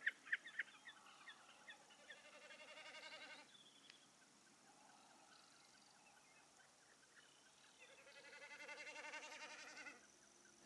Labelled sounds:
Common Snipe (Gallinago gallinago)